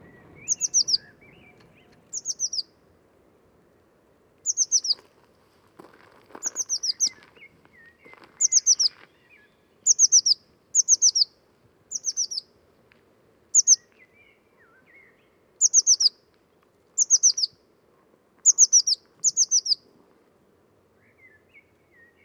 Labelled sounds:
Eurasian Blue Tit (Cyanistes caeruleus)